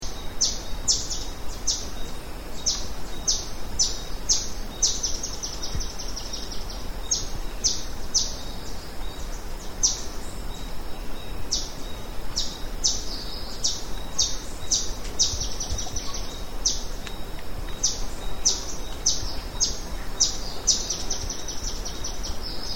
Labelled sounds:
Common Bush Tanager (Chlorospingus flavopectus)
- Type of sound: song
- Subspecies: fulvigularis
- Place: Old rd Cochabamba - V. Tunari, Camp 5; Carrasco NP, Cochabamba, Bolivia
- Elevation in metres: 700
- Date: 1996-09-07 11:40